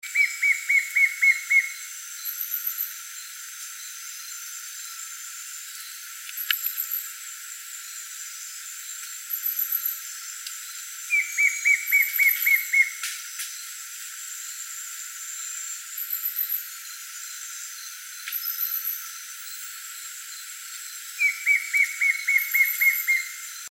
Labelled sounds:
Cream-colored Woodpecker (Celeus flavus)
- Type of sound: song
- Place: TUP, Barcarena, Pará, Brazil
- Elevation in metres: 20
- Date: 2014-10-29 06:35